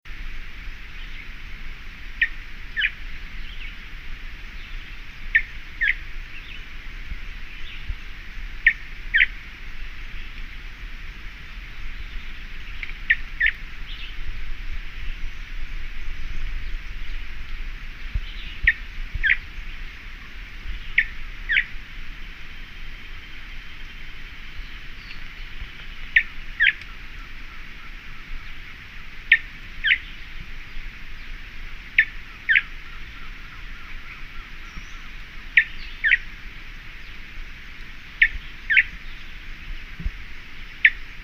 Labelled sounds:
Southern White-fringed Antwren (Formicivora grisea)
- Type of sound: song
- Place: Palmeirante, Brazil
- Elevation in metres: 250
- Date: 2010-07-19 07:30